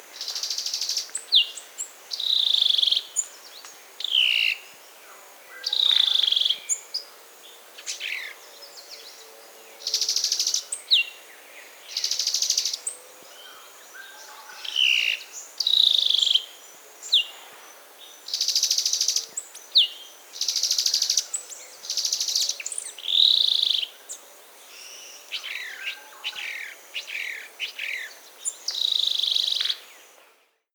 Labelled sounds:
Thick-billed Euphonia (Euphonia laniirostris)
- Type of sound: song
- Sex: male
- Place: Mana Dulce, Cundinamarca, Colombia
- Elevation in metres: 380
- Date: 2020-04-12 07:15